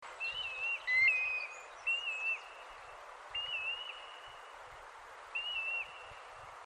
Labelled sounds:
Grey Plover (Pluvialis squatarola)
- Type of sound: call
- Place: Estuário do Cávado (near Fão), Esposende, Braga, Portugal
- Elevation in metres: 0
- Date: 2016-01-16 15:44